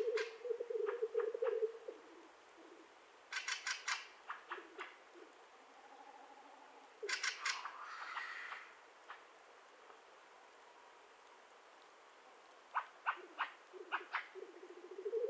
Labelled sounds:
Black Grouse (Lyrurus tetrix)